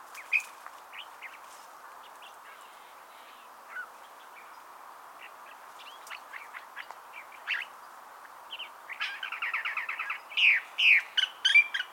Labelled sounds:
California Thrasher (Toxostoma redivivum)